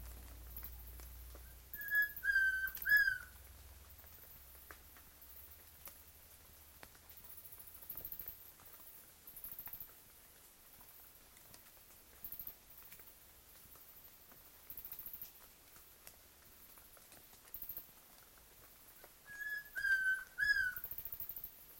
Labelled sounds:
Chestnut-crowned Antpitta (Grallaria ruficapilla)
- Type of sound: song
- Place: Reserva Utuana, Utuana, Loja, Ecuador
- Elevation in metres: 2540
- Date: 2011-03-06 13:49
- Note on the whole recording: After playback of own song. Distance to mic. 5m